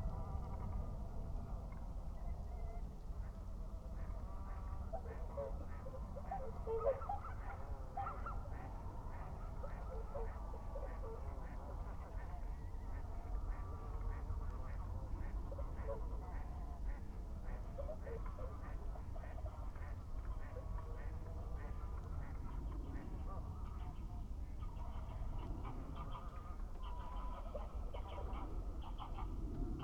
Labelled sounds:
Taiga Bean Goose (Anser fabalis)